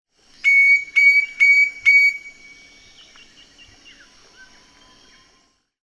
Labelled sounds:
Ringed Woodpecker (Celeus torquatus)
- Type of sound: song
- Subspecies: occidentalis
- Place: Cristalino Jungle Lodge, MT, Brazil
- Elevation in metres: 200
- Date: 2011-09-08 15:45
- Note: Natural vocalization. In varzea